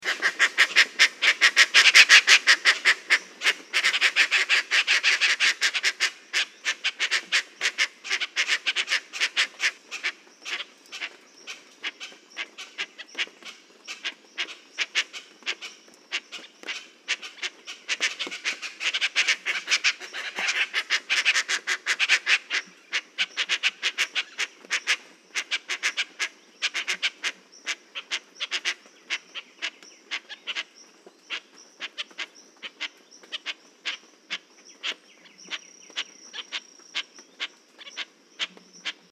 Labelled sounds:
Speckled Chachalaca (Ortalis guttata)
- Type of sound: call
- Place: Oceania, Madre de Dios, Peru
- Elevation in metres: 250
- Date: 2009-10-28 10:00